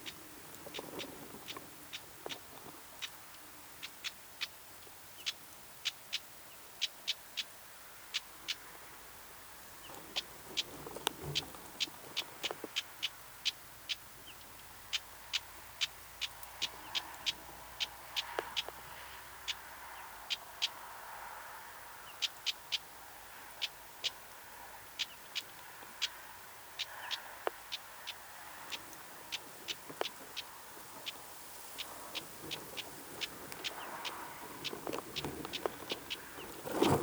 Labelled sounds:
Booted Warbler (Iduna caligata)